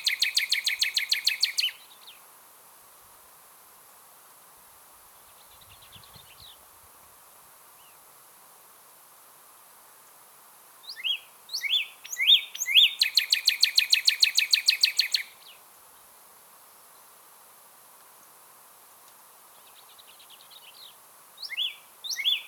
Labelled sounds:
Northern Cardinal (Cardinalis cardinalis)
- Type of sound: song